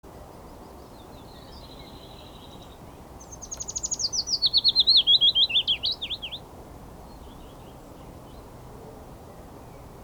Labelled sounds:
Willow Warbler (Phylloscopus trochilus)
- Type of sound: song
- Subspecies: acredula
- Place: Viktoriya, gorod Cheboksary, Chuvashia, Russian Federation
- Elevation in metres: 120
- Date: 2018-05-13 09:00